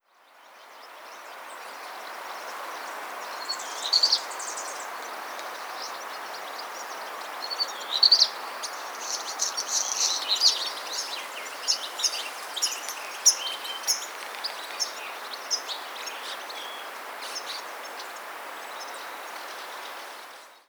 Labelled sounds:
Black Redstart (Phoenicurus ochruros)
- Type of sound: song
- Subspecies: ochruros
- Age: adult
- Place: Vardzia, Samtskhe-Javakheti, Georgia
- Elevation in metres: 1300
- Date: 2021-09-22 07:30